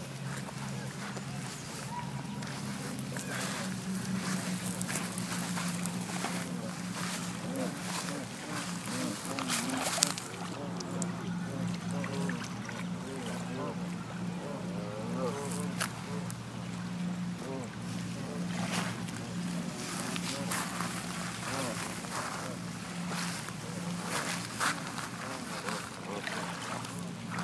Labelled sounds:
Canada Goose (Branta canadensis)